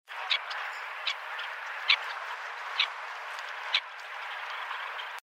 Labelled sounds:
Red-necked Phalarope (Phalaropus lobatus)
- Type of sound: call
- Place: Deadhorse, AK, United States
- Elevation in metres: 0
- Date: 2008-06-15
- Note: bird foraging on water